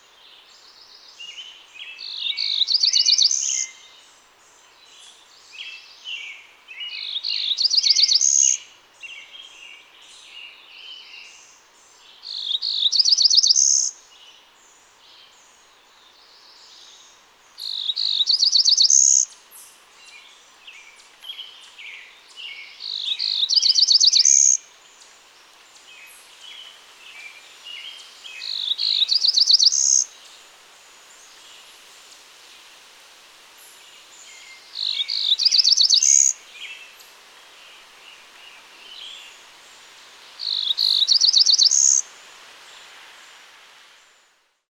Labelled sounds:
Cerulean Warbler (Setophaga cerulea)
- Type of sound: song